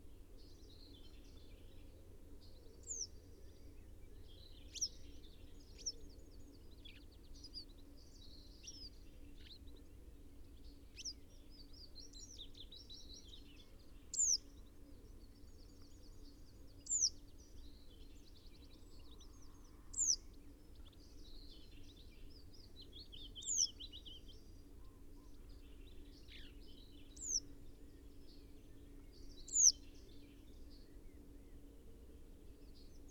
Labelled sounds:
Western Yellow Wagtail (Motacilla flava)